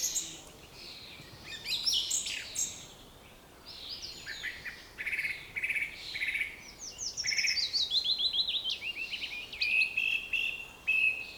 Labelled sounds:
Song Thrush (Turdus philomelos)
- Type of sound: song